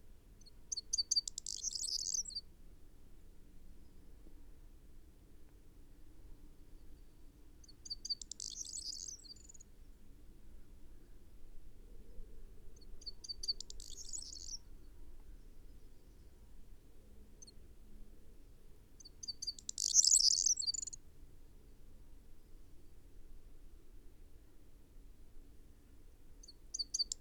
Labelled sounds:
Corn Bunting (Emberiza calandra)
- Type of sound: song